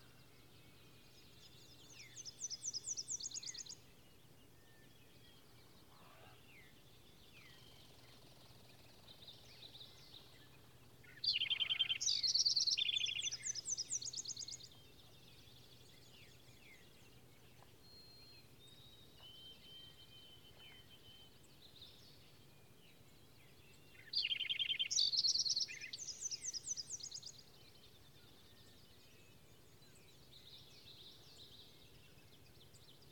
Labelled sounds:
Lincoln's Sparrow (Melospiza lincolnii)
- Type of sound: song